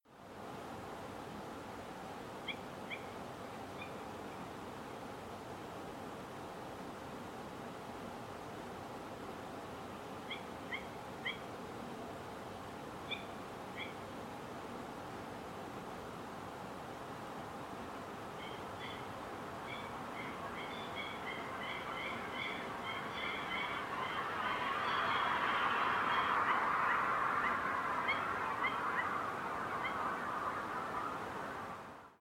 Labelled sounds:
Black-winged Stilt (Himantopus himantopus)
- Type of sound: flight call, nocturnal flight call
- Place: Montpellier, Hérault, Languedoc-Roussillon, France
- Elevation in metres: 50
- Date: 2020-04-16 03:00
- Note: At least 2 or 3 birds in town at night. Has to cut the record at 0:26 because of a noisy car. Noise reduction